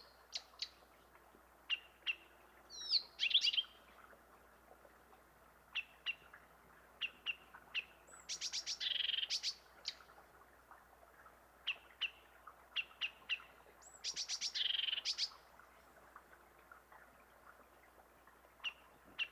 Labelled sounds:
Blyth's Reed Warbler (Acrocephalus dumetorum)
- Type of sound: song